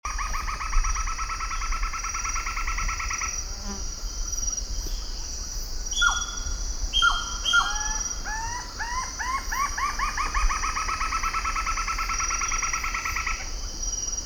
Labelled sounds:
Numfor Paradise Kingfisher (Tanysiptera carolinae)
- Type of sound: call
- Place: Numfor island Indonesia, Indonesia
- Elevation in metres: 20
- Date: 2010-08-01 07:30
- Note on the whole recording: GPS: co-ordinates approximate